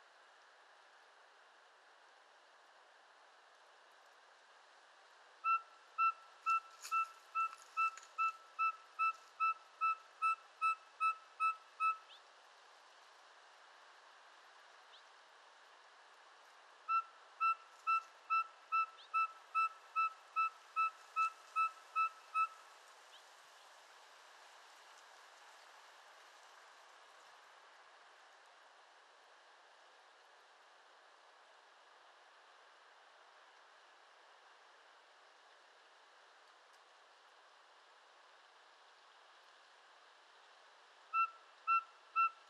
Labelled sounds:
Colima Pygmy Owl (Glaucidium palmarum)
- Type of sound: song